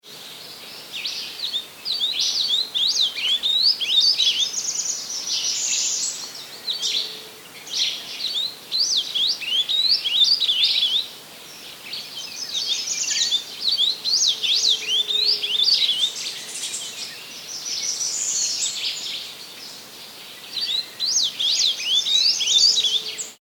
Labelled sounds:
Red-breasted Chat (Granatellus venustus)
- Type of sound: song
- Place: Estacion biologica de Chamela, Jalisco, Mexico
- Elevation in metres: 55
- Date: 2011-05-25 7:45
- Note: singing away from the mike; videotaped